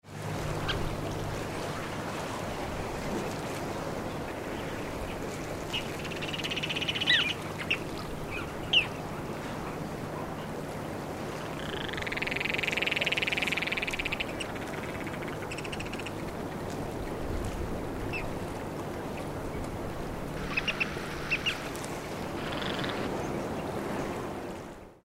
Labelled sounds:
Ruddy Turnstone (Arenaria interpres)
- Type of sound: call
- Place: Buitenhaven Scheveningen, Den Haag, ZH, Netherlands
- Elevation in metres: 2
- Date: 2011-03-28 11:30
- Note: Group resting on breakwater. [52.103, 4.258]